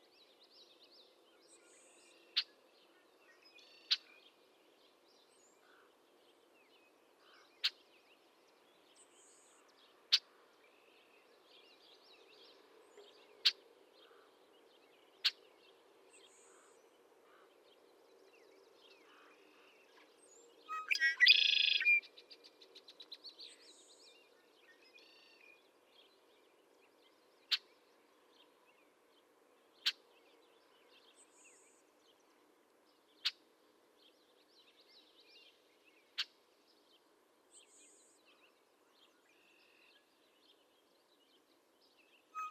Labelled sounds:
Red-winged Blackbird (Agelaius phoeniceus)